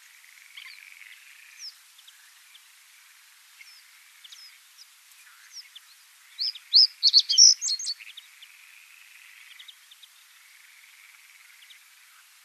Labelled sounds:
Common Reed Bunting (Emberiza schoeniclus)
- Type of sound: song